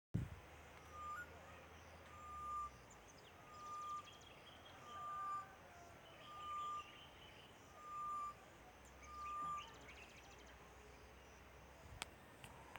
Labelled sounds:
Grey-headed Bushshrike (Malaconotus blanchoti)
- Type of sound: song
- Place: kwakilusu, oloitoktok, Kenya
- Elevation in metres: 1400
- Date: 2020-05-26 17:05